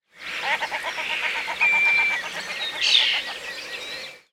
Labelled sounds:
Common Shelduck (Tadorna tadorna)
- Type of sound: call
- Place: Maldon District (near Tolleshunt D'Arcy), Essex, England, United Kingdom
- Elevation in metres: 10
- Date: 2014-06-23 07:00